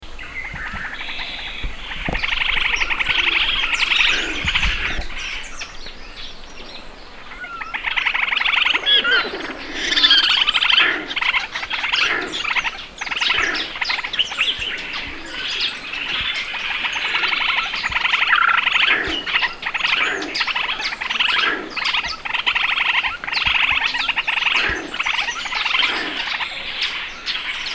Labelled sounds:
Black Crake (Zapornia flavirostra)
- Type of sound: call
- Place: Liwonde NP opposite Mvuu camp, Balaka, Southern Region, Malawi
- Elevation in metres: 480
- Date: 2015-12-06 15:09